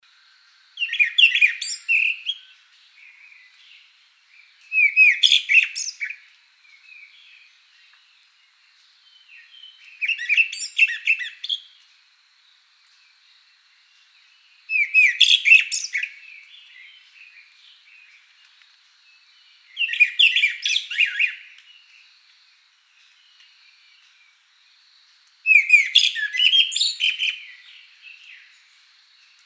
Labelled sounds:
Karoo Thrush (Turdus smithi)
- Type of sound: song
- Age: adult
- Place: City of Johannesburg Metropolitan Municipality (near Randburg), City of Johannesburg Metropolitan Municipality, Gauteng, South Africa
- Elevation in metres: 1600
- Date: 2004-02-17 05:00